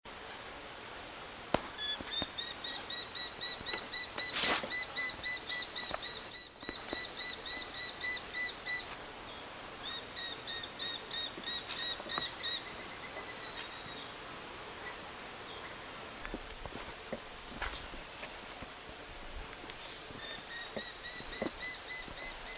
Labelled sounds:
Bat Falcon (Falco rufigularis)
- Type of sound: call
- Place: Chan Chich lodge, Belize
- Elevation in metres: 100
- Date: 1994-02-24
- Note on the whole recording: Natural calls from pair near nest